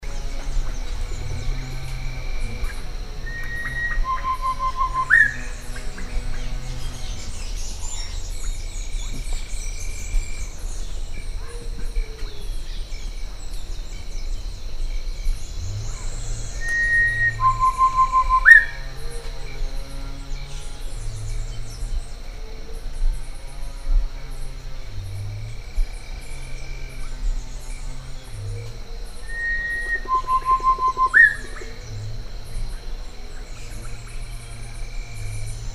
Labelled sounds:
Niceforo's Wren (Thryophilus nicefori)
- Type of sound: song
- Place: San Vicente de Chucuri, Santander, Colombia
- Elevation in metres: 1200
- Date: 2007-05-15 09:45
- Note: in coffee plantations below RNA Reinita Cielo Azul